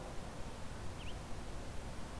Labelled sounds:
Spotted Redshank (Tringa erythropus)
- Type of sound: nocturnal flight call
- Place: Gmina Pilzno (near Dobrków), Dębica County, Podkarpackie Voivodeship, Poland
- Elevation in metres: 200
- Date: 2022-08-06 04:00